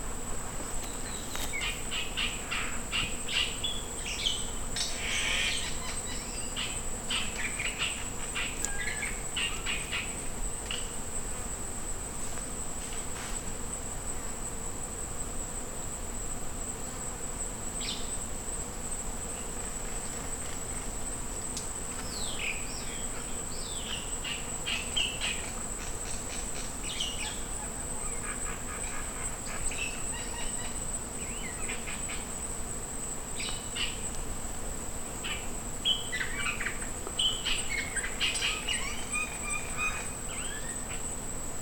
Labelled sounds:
Cook Reed Warbler (Acrocephalus kerearako)
- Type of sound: song